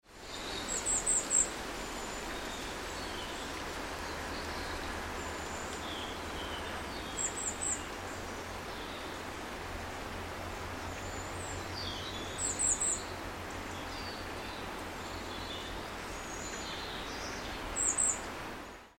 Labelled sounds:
Common Firecrest (Regulus ignicapilla)
- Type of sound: call, si-si-si calls
- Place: Sisalde, Ames, A Coruña, Galicia, Spain
- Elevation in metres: 30
- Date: 2021-12-10 13:30